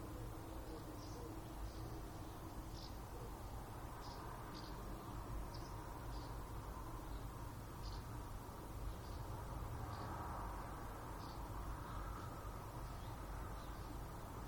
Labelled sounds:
Common House Martin (Delichon urbicum)
- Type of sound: flight call
- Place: Region Hannover (near Uetze), Niedersachsen, Germany
- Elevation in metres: 60
- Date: 2021-08-09 07:40